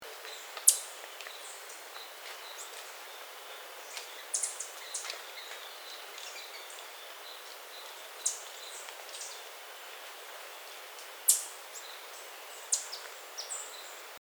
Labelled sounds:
Multicolored Tanager (Chlorochrysa nitidissima)
- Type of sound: call
- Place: El 18, Valle del Cauca, Colombia
- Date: 2008-07-17 10:00